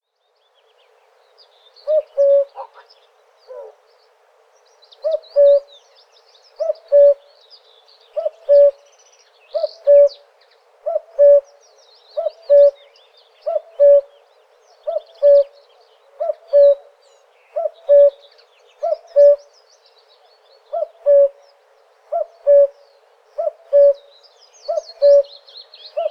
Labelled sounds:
Common Cuckoo (Cuculus canorus)
- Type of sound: song
- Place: Dellstedter Moor, Germany
- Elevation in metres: 0
- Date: 2013-06-11 05:56
- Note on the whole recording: Sound trapped in a swamp at the rim of a raised bog, with some open water and some shrubs and trees